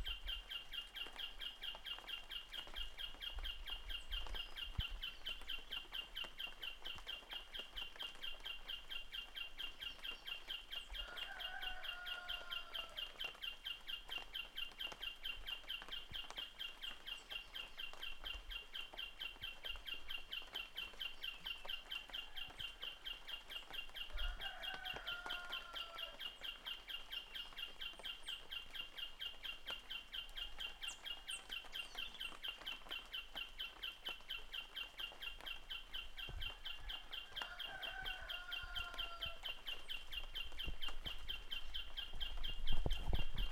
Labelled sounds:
El Oro Tapaculo (Scytalopus robbinsi)